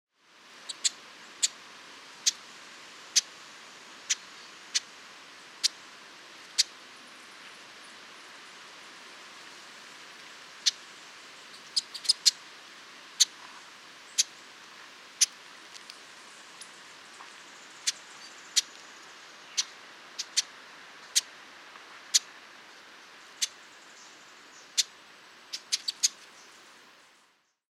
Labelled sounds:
Golden-hooded Tanager (Stilpnia larvata)
- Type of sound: call
- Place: Achiote road, Panama
- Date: 2015-03-07 08:00